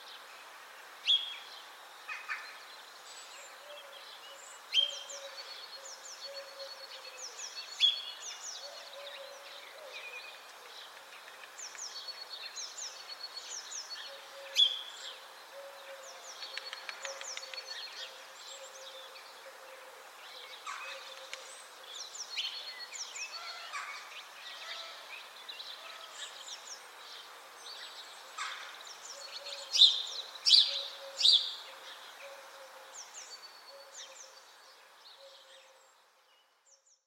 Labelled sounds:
House Sparrow (Passer domesticus)
- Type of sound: call